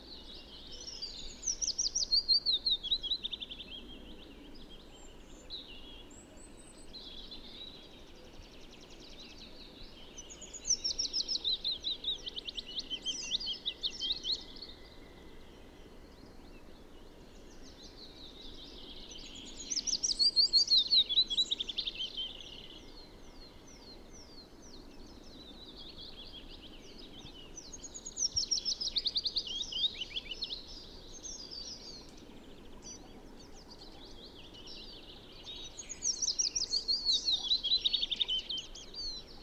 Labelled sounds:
Willow Warbler (Phylloscopus trochilus)
- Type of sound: song
- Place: Kåddis, Umeå, Västerbottens län, Sweden
- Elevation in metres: 60
- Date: 2018-05-10 20:00